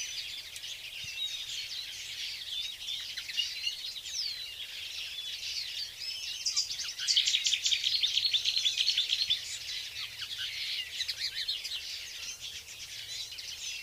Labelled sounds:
Common Linnet (Linaria cannabina)